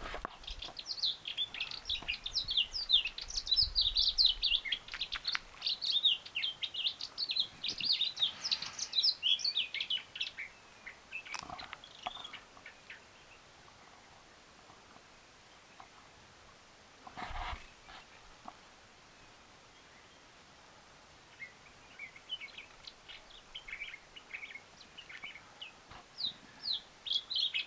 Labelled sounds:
Orange River White-eye (Zosterops pallidus)